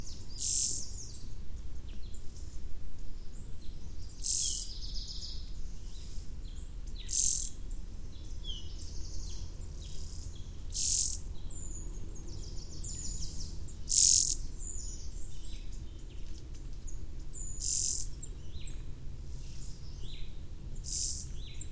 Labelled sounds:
Crescent-chested Warbler (Oreothlypis superciliosa)
- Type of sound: song
- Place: Mex DF entrance Desierto de los Leones, Mexico
- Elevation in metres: 2900
- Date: 2014-02-23 08:00